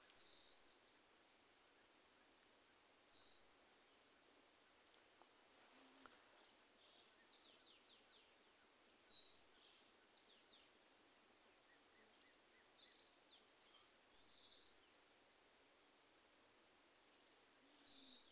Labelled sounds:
Black-collared Jay (Cyanolyca armillata)
- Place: El Guayabo (Neira, Caldas), Colombia
- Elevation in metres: 3400
- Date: 2024-02-29 06:30
- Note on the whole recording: Cinco individuos forrajeando